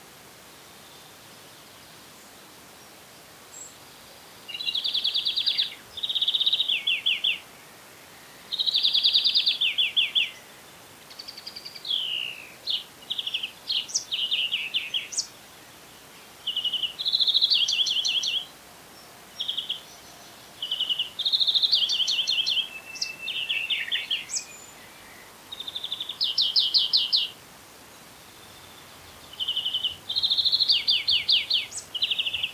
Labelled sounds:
European Greenfinch (Chloris chloris)
- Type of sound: song
- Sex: male
- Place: Almargem (near Tavira), Tavira, Faro, Portugal
- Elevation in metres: 10
- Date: 2018-06-08 20:52